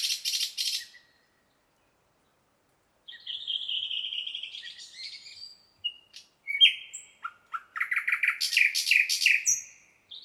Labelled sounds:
Thrush Nightingale (Luscinia luscinia)
- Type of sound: song